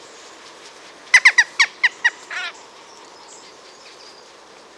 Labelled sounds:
Western Jackdaw (Coloeus monedula)
- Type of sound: call, flight call
- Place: Audinghen, Pas-de-Calais, Hauts-de-France, France
- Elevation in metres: 60
- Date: 2020-10-03 07:30